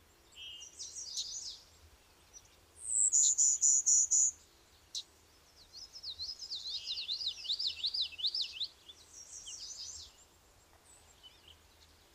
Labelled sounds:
Golden-winged Warbler (Vermivora chrysoptera)
- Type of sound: song